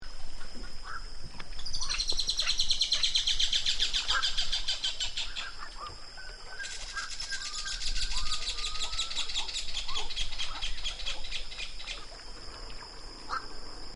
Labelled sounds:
Amazon Kingfisher (Chloroceryle amazona)
- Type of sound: song
- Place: Pantanal Wildlife Center, MT, Brazil
- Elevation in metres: 110
- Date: 2011-09-03 18:00
- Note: Bird perched on a snag overhanging the river near the lodge. Habitat is gallery forest amid tropical deciduous woodland